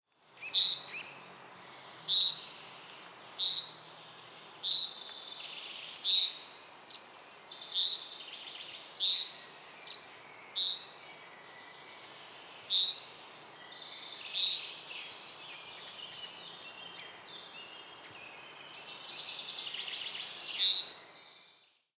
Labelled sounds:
Common Chaffinch (Fringilla coelebs)
- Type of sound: call
- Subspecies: transcaspia
- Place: Naharkhoran trail, Gorgan, Golestan Province, Iran
- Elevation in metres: 650
- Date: 2022-04-26 07:30